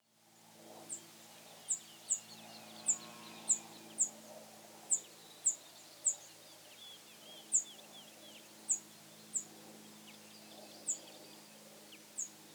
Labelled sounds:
Cirl Bunting (Emberiza cirlus)
- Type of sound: call, song
- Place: Payra-sur-l'Hers, Aude, Occitanie, France
- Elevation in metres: 260
- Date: 2019-10-24 11:00